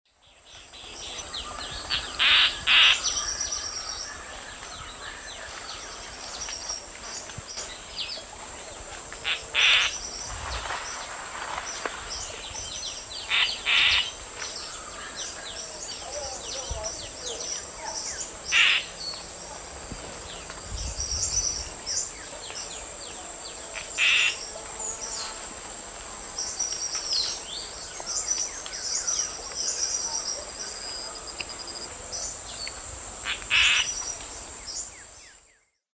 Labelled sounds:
White-bellied Spinetail (Mazaria propinqua)
- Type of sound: call, calls
- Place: Loreto: between Iquitos and mouth of Río Napo, Peru
- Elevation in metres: 100